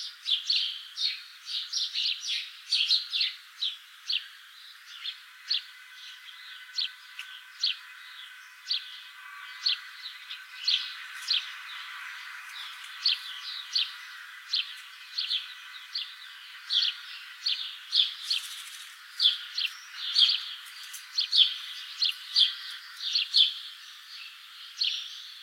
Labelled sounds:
House Sparrow (Passer domesticus)